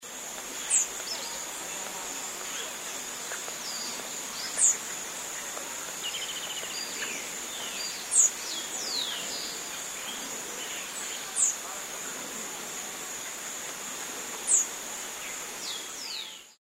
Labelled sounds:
Black-capped Tanager (Stilpnia heinei)
- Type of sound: call
- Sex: male
- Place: PRN Barbas-Bremen // Circuito Turistico Sur Oriente, Pereira, Risaralda, Colombia
- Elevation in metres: 2000
- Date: 2019-02-12 10:00